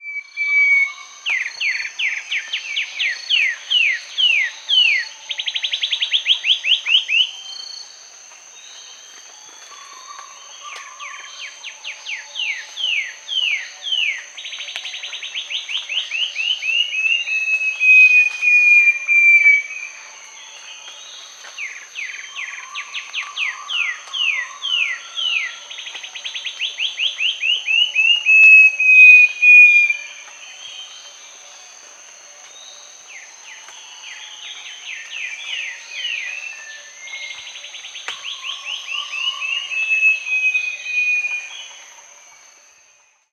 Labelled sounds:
Short-tailed Babbler (Pellorneum malaccense)
- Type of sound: song
- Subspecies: malaccense
- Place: Taman Negara, Pahang, Malaysia
- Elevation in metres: 100
- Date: 2017-08-31 08:00